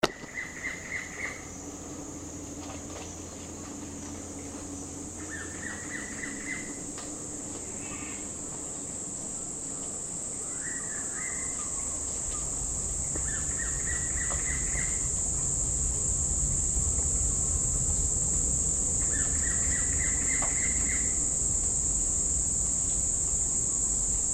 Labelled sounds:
Buff-breasted Paradise Kingfisher (Tanysiptera sylvia)
- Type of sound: call
- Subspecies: sylvia
- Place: Cassowary House, Kuranda, Queensland, Australia
- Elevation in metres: 360
- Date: 2017-01-10 07:30
- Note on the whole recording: Calling a lot this year with one bird quite close to the house, this was recorded from the veranda. Noisy Pitta in background, also still very vocal this year